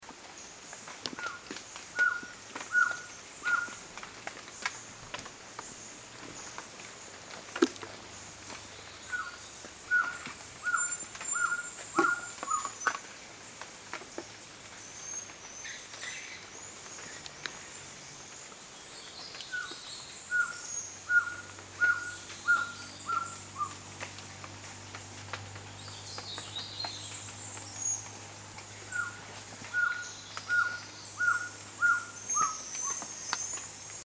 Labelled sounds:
Masked Trogon (Trogon personatus)
- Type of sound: song
- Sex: female
- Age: adult
- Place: Mindo, Pichincha, Ecuador
- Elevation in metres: 2050
- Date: 2020-03-11 08:30